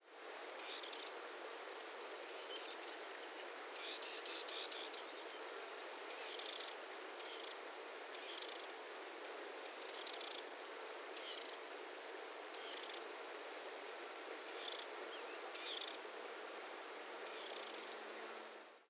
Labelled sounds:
Dartford Warbler (Curruca undata)
- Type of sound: call, song
- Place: Tanoeiro, Castro Marim, Faro, Portugal
- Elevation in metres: 80
- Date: 2020-01-28 11:16
- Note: I think it is "Sylvia undata", does anyone confirm? Recorder: Zoom H1n. Windscreen: Zoom WSU-1 Editing: Audacity (High-pass filter 350Hz/48dB, sound normalized to -3dB)